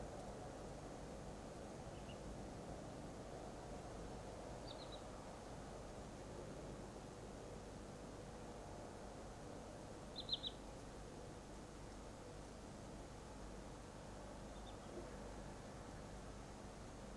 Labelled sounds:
Wood Sandpiper (Tringa glareola)
- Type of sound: nocturnal flight call
- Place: Moeskroen, Henegouwen, Waals Gewest, Belgium
- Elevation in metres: 40
- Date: 2020-08-31 02:00